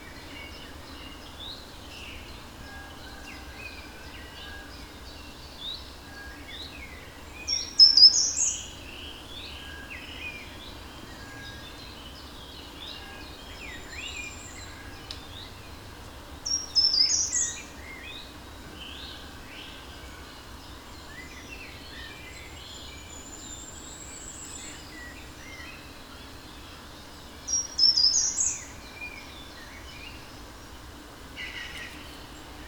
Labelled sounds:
Short-toed Treecreeper (Certhia brachydactyla)
- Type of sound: song